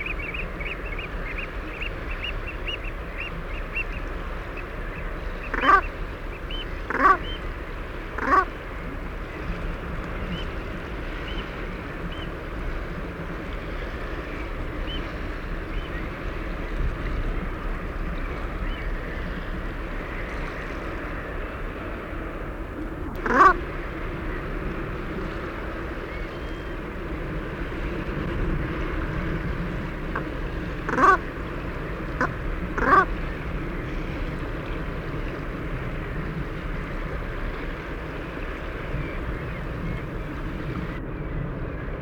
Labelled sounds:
Brant Goose (Branta bernicla)
- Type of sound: call